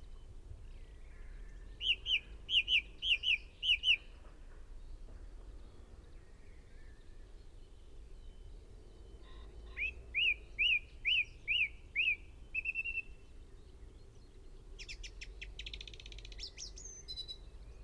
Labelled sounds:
Song Thrush (Turdus philomelos)
- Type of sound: song